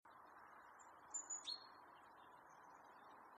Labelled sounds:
Common Chaffinch (Fringilla coelebs)
- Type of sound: call
- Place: Margem do Rio Minho, Vila Nova de Cerveira, Viana do Castelo, Portugal
- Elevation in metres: 0
- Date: 2019-02-02 12:20